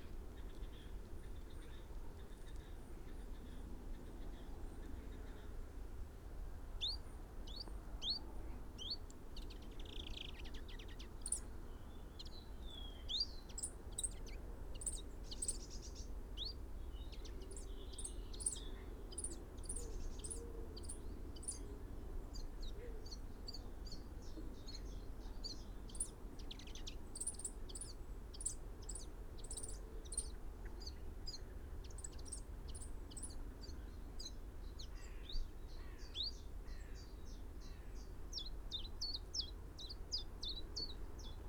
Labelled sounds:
Common Chiffchaff (Phylloscopus collybita)